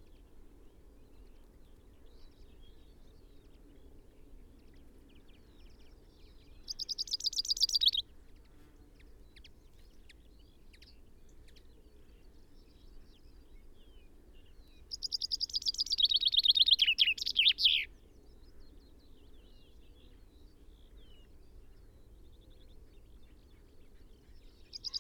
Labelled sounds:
Common Chaffinch (Fringilla coelebs)